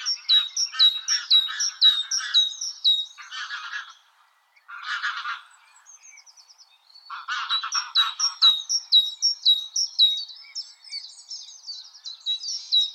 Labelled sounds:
Great Tit (Parus major)
- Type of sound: song